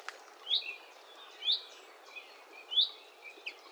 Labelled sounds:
Common Chaffinch (Fringilla coelebs)
- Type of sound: call
- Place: Parking - National Nature Reserve Beauguillot (near Sainte-Marie-du-Mont), Manche, Normandy, France
- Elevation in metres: 0
- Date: 2024-03-06 09:01